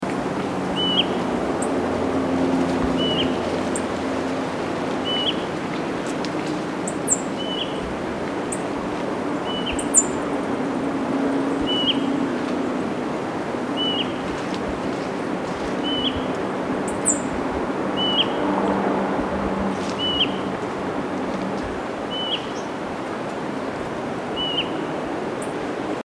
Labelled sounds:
Mistletoe Tyrannulet (Zimmerius parvus)
- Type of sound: call
- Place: Copey District, Dota, San José, Costa Rica
- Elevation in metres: 2600
- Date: 2019-07-24 16:00